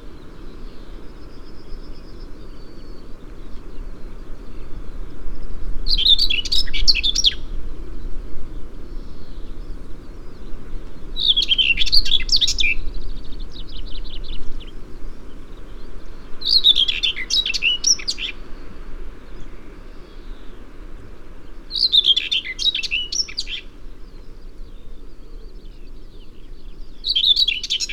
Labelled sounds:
Common Whitethroat (Curruca communis)
- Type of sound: call